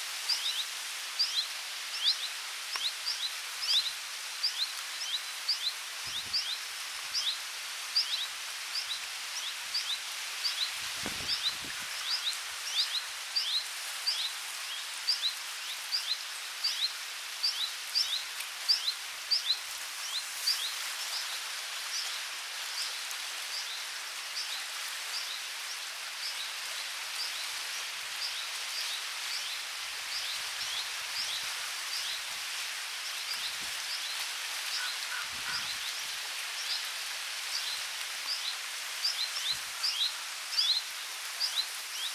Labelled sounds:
Common Chiffchaff (Phylloscopus collybita)